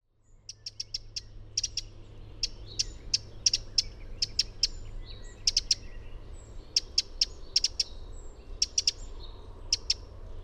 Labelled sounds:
Eurasian Wren (Troglodytes troglodytes)
- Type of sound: call
- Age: adult
- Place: Bergaholm, Salem Municipality, Stockholms län, Sweden
- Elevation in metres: 30
- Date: 2020-05-29 12:00